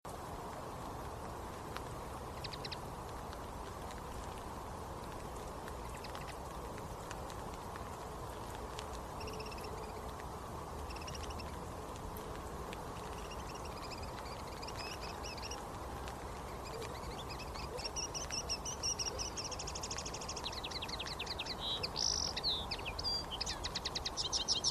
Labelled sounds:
Common Linnet (Linaria cannabina)
- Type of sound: call, song
- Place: Sete Fontes, São Victor (near Braga) Braga, Portugal
- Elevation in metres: 220
- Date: 2018-04-10 12:20